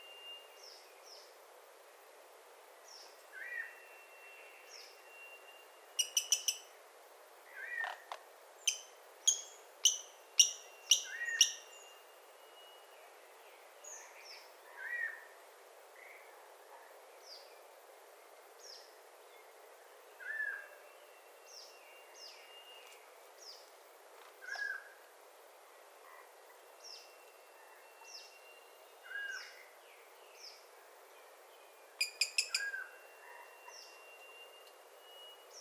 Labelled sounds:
Brown-breasted Bamboo Tyrant (Hemitriccus obsoletus)